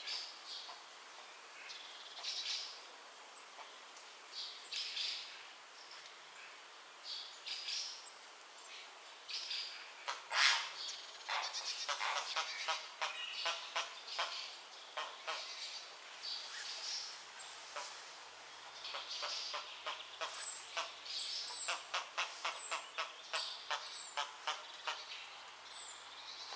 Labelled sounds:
Grey Heron (Ardea cinerea)